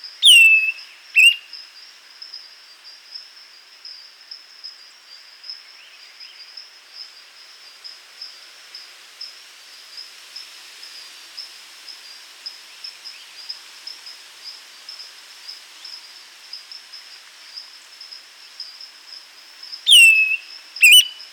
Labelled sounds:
Greenish Schiffornis (Schiffornis virescens)
- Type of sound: Song